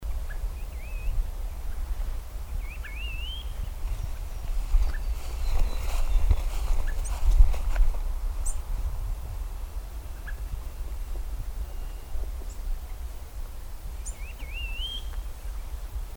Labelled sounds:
Shear-tailed Grey Tyrant (Muscipipra vetula)
- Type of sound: song
- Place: Casa de Pedra (camino a Agulhas Negras), PN Itatiaia, Rio de Janeiro, Brazil
- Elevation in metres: 2000
- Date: 2004-02-20